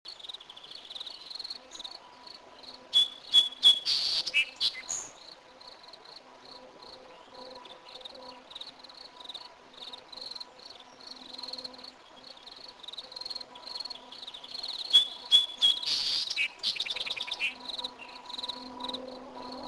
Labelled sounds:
Song Sparrow (Melospiza melodia)
- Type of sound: song
- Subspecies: mailliardi
- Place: Putah Creek Cyn, Yolo County, CA, United States
- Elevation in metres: 20
- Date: 2011-05-05 08:00